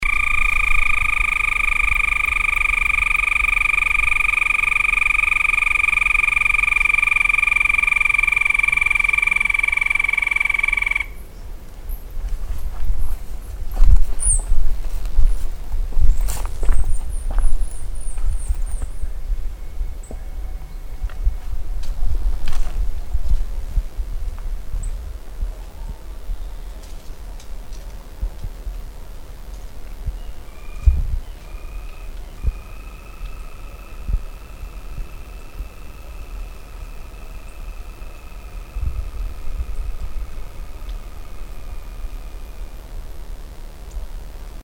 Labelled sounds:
Pale-bellied Tapaculo (Scytalopus griseicollis)
- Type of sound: song
- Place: Soata (Reserva de Aves para Amazilia castaneiventris y Macroagelaius), Colombia
- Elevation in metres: 2000
- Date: 2012-02-08 07:44